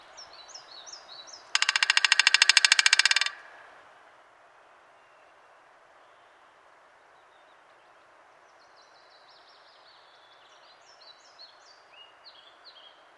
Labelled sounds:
Eurasian Three-toed Woodpecker (Picoides tridactylus)
- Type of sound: drumming
- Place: Straumsbukta SNI, Norway
- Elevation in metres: 10
- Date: 2012-06-01 07:30